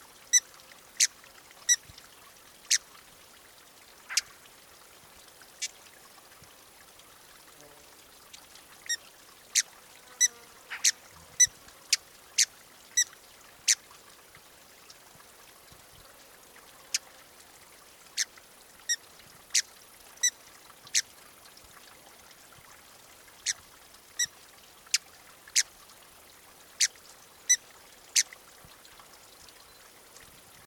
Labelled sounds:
Hooded Visorbearer (Augastes lumachella)
- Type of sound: song